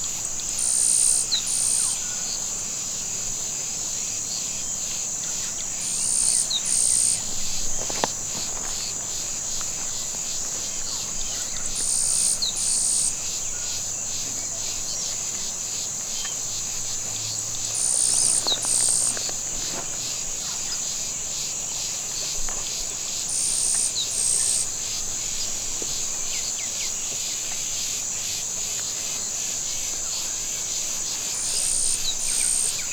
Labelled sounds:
Yellow-browed Sparrow (Ammodramus aurifrons)
- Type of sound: song